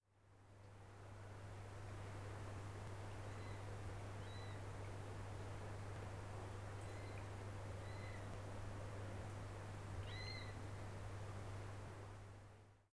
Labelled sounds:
Little Grebe (Tachybaptus ruficollis)
- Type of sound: flight call, nocturnal
- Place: Great Britain (near Stanford Bridge), Worcestershire, England, United Kingdom
- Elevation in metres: 40
- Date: 2019-08-20 03:10
- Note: Original recording 24 seconds long from the first call to last